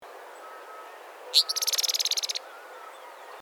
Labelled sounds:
Eastern Meadowlark (Sturnella magna)
- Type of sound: call
- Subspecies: subulata
- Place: Volcan Lakes, Chiriqui Province, Panama
- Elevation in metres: 1100
- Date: 2009-03-21 15:00
- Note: rattle call